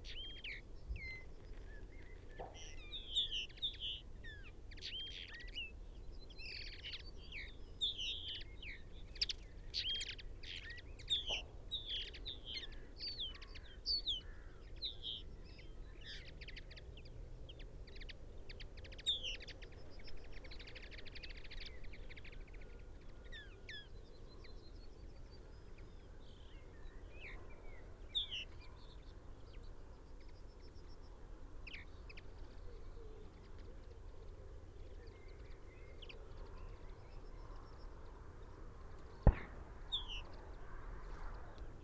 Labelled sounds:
Common Linnet (Linaria cannabina)